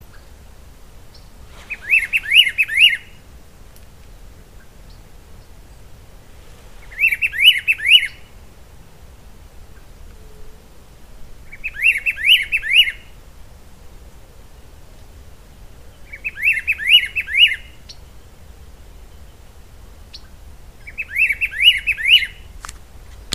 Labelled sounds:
Rufous-browed Peppershrike (Cyclarhis gujanensis)
- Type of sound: song
- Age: adult
- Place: Quitéria, Rio Grande, Rio Grande do Sul, Brazil
- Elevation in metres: 0
- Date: 2023-05-21 12:05